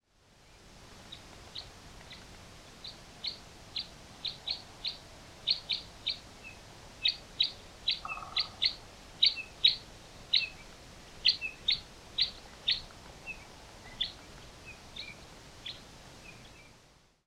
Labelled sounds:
Red Crossbill (Loxia curvirostra)
- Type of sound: flight call
- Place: Bullmark, Umeå Municipality, Västerbotten County, Sweden
- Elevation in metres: 70
- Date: 2024-03-10 08:00